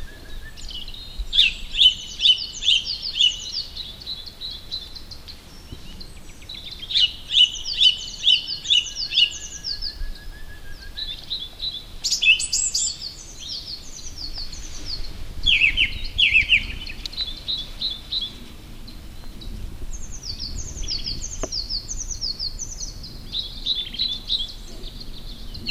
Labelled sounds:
Song Thrush (Turdus philomelos)
- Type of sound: song